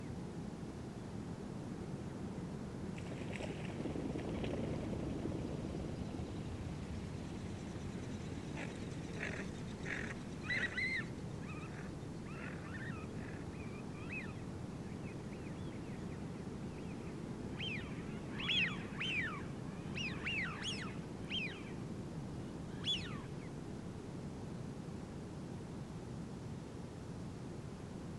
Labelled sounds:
Eurasian Wigeon (Mareca penelope)
- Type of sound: nocturnal flight call
- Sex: female, male
- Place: Ballyvoge, Cork, County Cork, Ireland
- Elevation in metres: 50
- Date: 2022-02-07 00:53